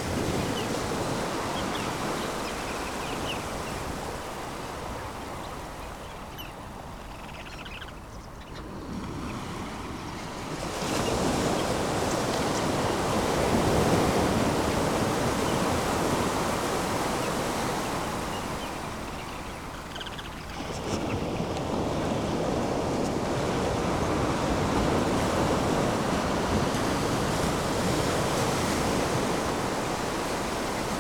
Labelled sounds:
Ruddy Turnstone (Arenaria interpres)
- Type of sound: call